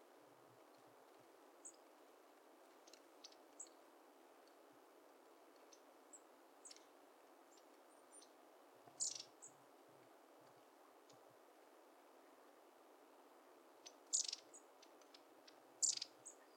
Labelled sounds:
Long-tailed Tit (Aegithalos caudatus)
- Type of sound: call